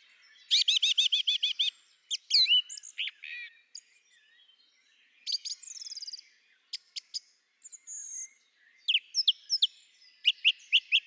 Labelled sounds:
Song Thrush (Turdus philomelos)
- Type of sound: song